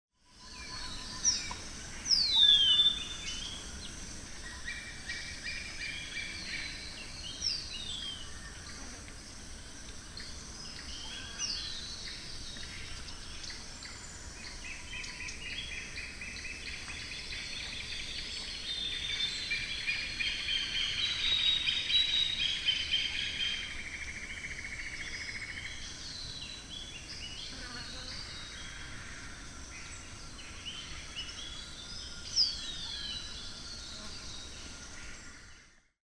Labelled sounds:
Slender-billed Greenbul (Stelgidillas gracilirostris)